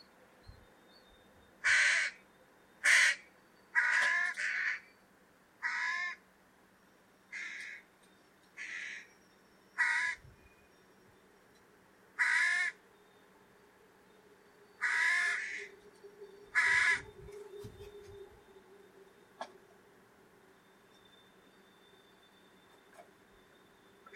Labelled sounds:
Hooded Crow (Corvus cornix)